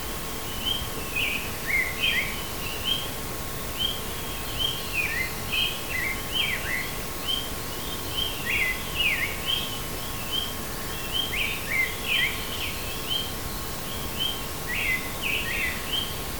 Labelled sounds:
Abyssinian Thrush (Turdus abyssinicus)
- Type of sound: song